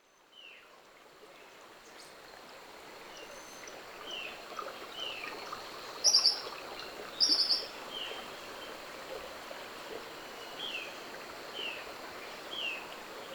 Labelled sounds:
Common Tody-Flycatcher (Todirostrum cinereum)
- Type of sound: song
- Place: Bosque El Algarrobo, Vereda San Pedro, Tamara, Casanare, Colombia
- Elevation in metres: 560
- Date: 2015-03-23 08:10